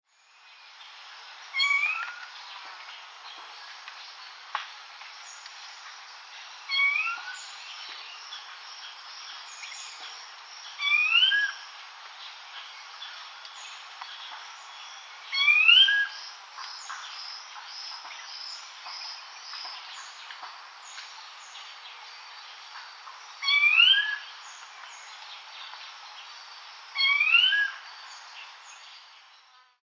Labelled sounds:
Ecuadorian Thrush (Turdus maculirostris)
- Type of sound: call
- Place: Esmeraldas: Trinidad, Rio Cayapas, Ecuador
- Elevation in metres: 40